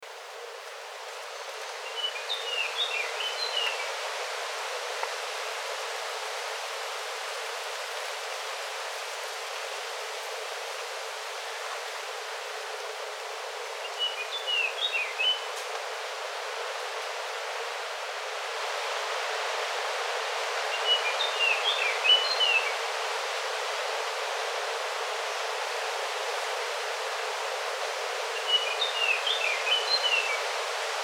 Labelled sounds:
Yellow-ringed White-eye (Heleia wallacei)
- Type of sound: call, song
- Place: Km 70, Lewa-Waikabubak Hwy, Sumba, Indonesia
- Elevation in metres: 500
- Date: 2012-08-11 07:00
- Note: Location is approximate